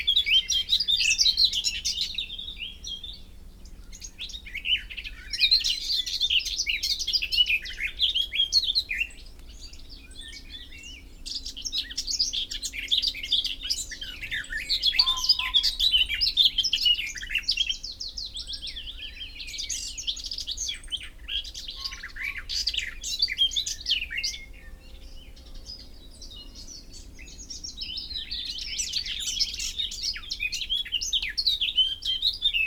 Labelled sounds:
Garden Warbler (Sylvia borin)
- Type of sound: song